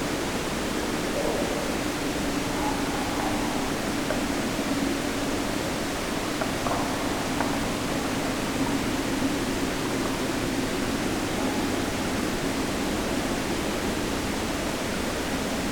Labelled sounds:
Long-eared Owl (Asio otus)